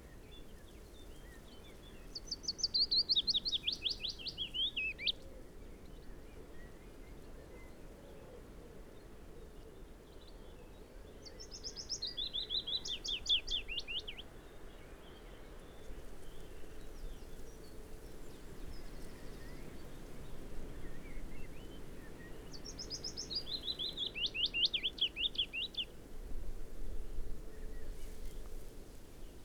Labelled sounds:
Willow Warbler (Phylloscopus trochilus)
- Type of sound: song